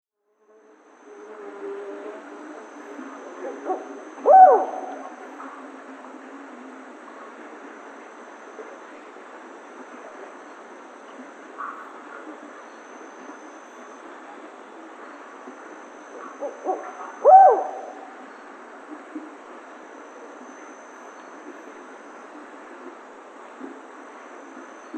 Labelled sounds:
Black-and-white Owl (Strix nigrolineata)
- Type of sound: song
- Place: RNA El Paujil, Santander, Colombia
- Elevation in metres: 310
- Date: 2011-02-02 05:00